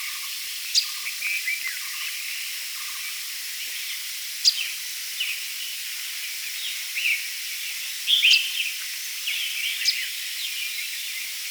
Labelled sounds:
Tickell's Leaf Warbler (Phylloscopus affinis)
- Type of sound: call
- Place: Roing grassland, Arunachal Pradesh, India
- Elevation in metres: 190
- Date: 2024-02-06 10:30